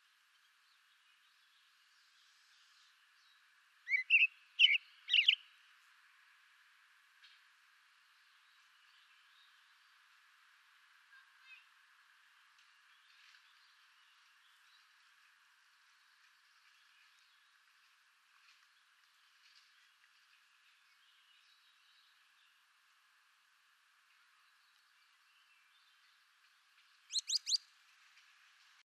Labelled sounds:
American Robin (Turdus migratorius)
- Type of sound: song